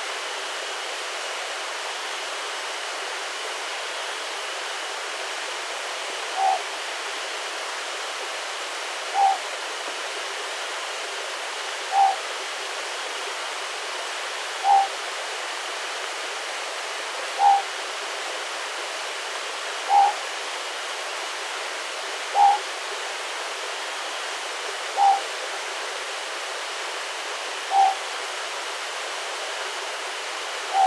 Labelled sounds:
Long-whiskered Owlet (Xenoglaux loweryi)
- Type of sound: song